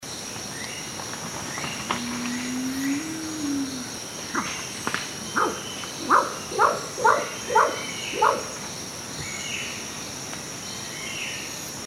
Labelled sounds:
Red-knobbed Imperial Pigeon (Ducula rubricera)
- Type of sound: call, song
- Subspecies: rufigula
- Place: mid Baranaigasi Ridge, Makira, Solomon Islands
- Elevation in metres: 550
- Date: 2006-12-05 06:50
- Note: Not seen. Tape ref. A 479